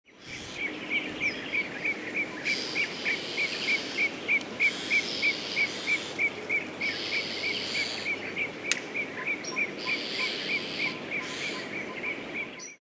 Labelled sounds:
Black-throated Apalis (Apalis jacksoni)
- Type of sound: song
- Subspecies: jacksoni
- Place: Lembus Central, Eldama Ravine, Baringo County, Kenya
- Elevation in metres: 2500
- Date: 2020-03-11 12:00